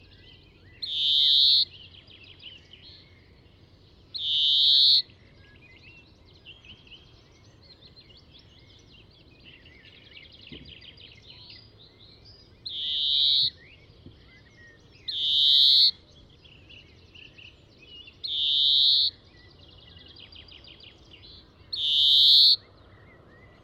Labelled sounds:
European Greenfinch (Chloris chloris)
- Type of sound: song
- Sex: male
- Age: adult
- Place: Arrondissement d'Abbeville (near Ponthoile), Somme, Hauts-de-France, France
- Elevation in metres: 10
- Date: 2023-04-25 09:00